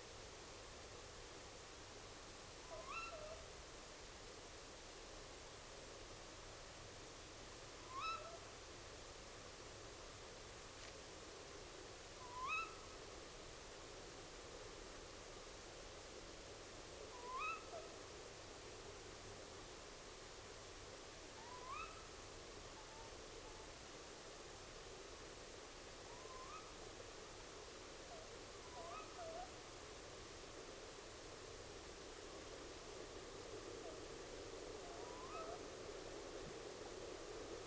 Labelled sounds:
Tawny Owl (Strix aluco)
- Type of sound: duet